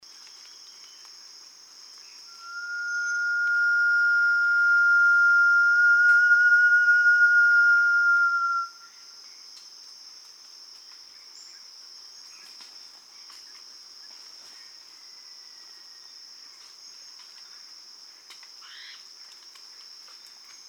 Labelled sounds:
Brazilian Tinamou (Crypturellus strigulosus)
- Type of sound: song
- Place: Serra dos Carajás. Road to Salobo, Brazil
- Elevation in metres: 660
- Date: 2002-01-29 09:54